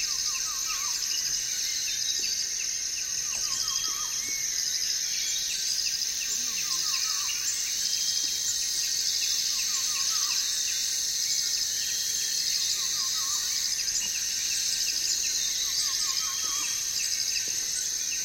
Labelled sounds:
Dark-throated Oriole (Oriolus xanthonotus)
- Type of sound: song